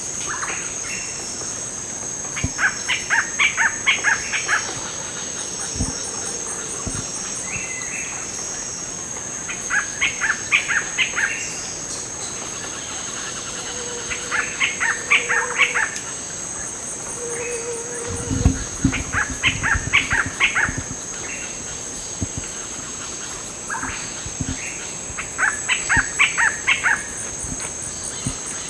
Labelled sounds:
Jet Antbird (Cercomacra nigricans)
- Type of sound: song
- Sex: male
- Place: La Chunga Trail, Panama
- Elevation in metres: 30
- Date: 2022-02-25 18:02